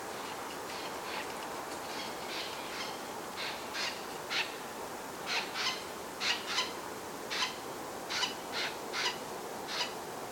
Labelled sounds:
Common Snipe (Gallinago gallinago)
- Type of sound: flight call
- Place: Pleubian, Côtes-d'Armor, Bretagne, France
- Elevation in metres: 30
- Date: 2020-10-17 02:00